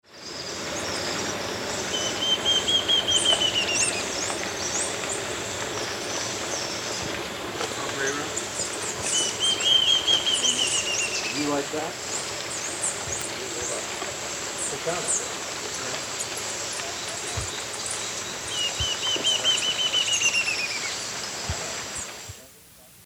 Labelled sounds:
Duida Woodcreeper (Lepidocolaptes duidae)
- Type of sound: song
- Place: Orellana: 'Maxus' road km 76, Ecuador
- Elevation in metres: 250
- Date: 1994-07-09 10:00